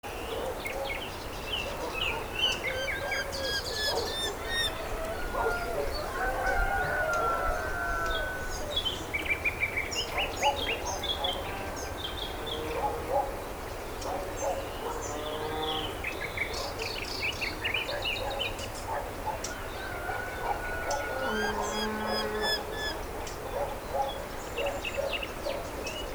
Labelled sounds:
Eurasian Hobby (Falco subbuteo)
- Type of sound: call
- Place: Temirlan, Ordabasy District, South Kazakhstan, Kazakhstan
- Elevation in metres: 280
- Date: 2014-05-15 04:30